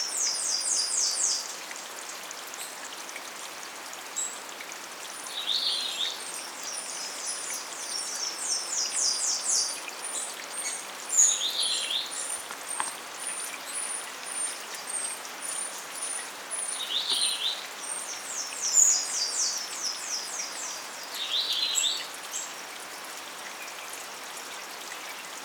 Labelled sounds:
Olive-striped Flycatcher (Mionectes olivaceus)
- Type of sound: song